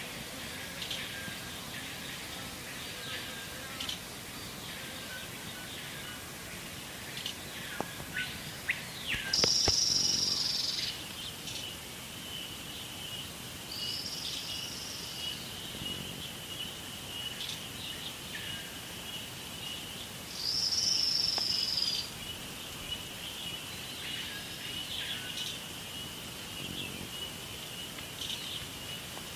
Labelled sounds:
White-tipped Swift (Aeronautes montivagus)
- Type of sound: flight call